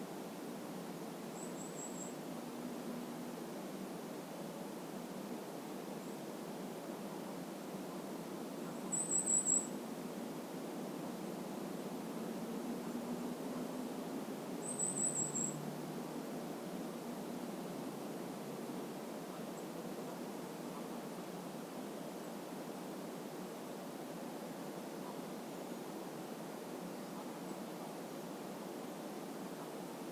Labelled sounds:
Greylag Goose (Anser anser)
- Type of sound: flight call
- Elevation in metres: 500
- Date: 2016-10-30 11:30